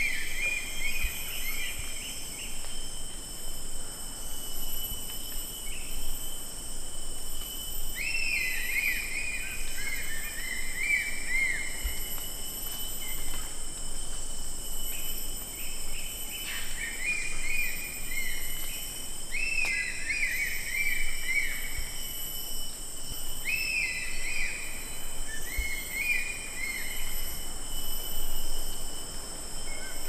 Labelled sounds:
Crested Serpent Eagle (Spilornis cheela)